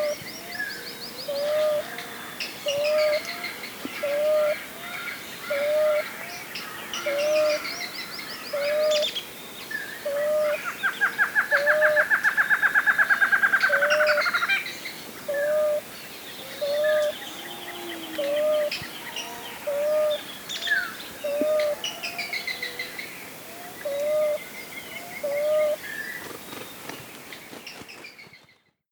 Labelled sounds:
Common Ground Dove (Columbina passerina)
- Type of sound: song